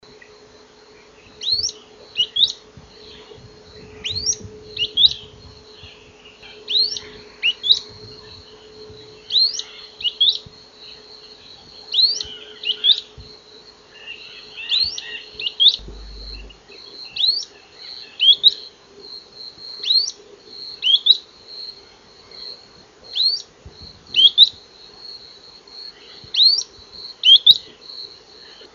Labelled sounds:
Ochre-cheeked Spinetail (Synallaxis scutata)
- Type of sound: call
- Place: Baritu, Pcia de Salta, Argentina
- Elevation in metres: 940
- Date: 2002-11-08 08:20